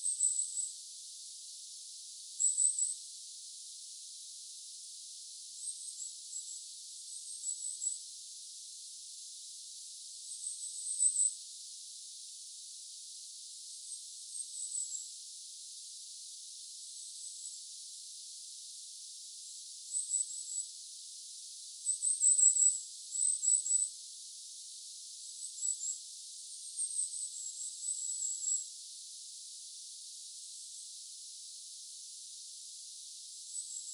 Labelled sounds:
Goldcrest (Regulus regulus)
- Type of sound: call